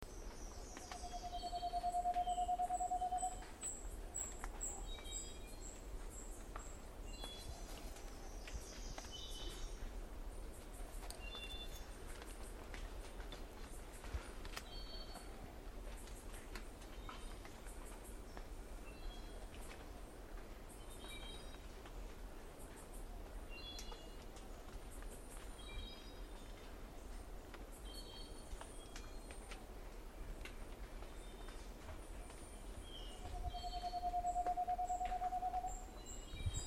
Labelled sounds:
Moustached Antpitta (Grallaria alleni)
- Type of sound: song
- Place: Mindo, Pichincha, Ecuador
- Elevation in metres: 1500
- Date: 2006-07-11 9:00